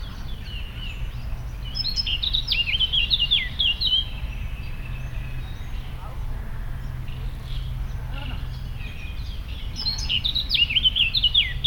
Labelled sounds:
Eurasian Blackcap (Sylvia atricapilla)
- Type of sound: song
- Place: Passeggiata Margherita Hack (near Sirmione), Provincia di Brescia, Lombardia, Italy
- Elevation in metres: 70
- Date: 2023-04-29 11:00